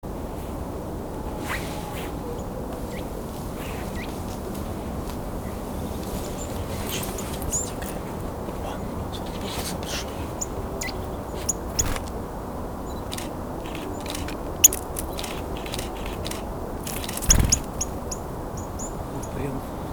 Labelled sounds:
Eurasian Nuthatch (Sitta europaea)
- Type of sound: call
- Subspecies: asiatica
- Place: Cheboksary, Zvenigovsky District, Mari El Republic, Russian Federation
- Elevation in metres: 60
- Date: 2014-03-02 13:00